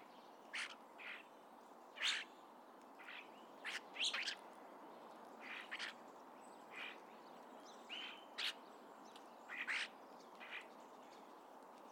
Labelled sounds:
Common Starling (Sturnus vulgaris)
- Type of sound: call